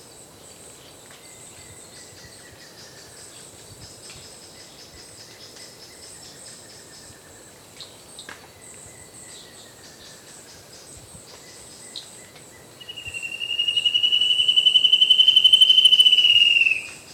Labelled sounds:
Spot-backed Antshrike (Hypoedaleus guttatus)